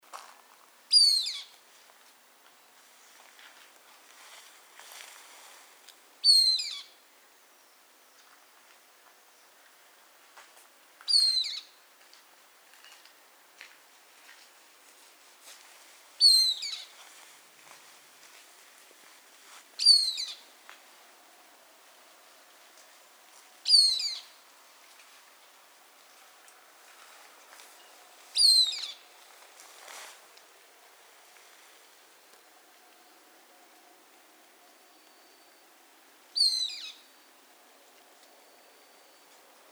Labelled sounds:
White-rumped Hawk (Parabuteo leucorrhous)
- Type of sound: call
- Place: Corani Aquaduct Road, Cochabamba, Bolivia
- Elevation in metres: 2600
- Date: 2013-09-16 08:30